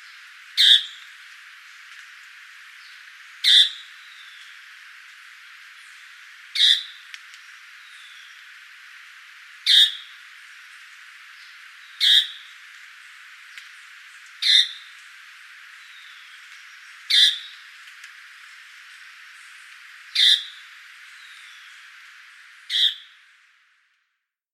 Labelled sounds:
Western Woodhaunter (Automolus virgatus)
- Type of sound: call